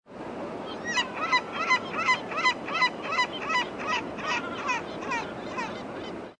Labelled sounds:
Yellow-legged Gull (Larus michahellis)
- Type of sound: song
- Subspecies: atlantis
- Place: Montaña Clara, Lanzarote, Las Palmas, Canary Islands, Spain
- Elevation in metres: 200
- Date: 2019-12-27 06:00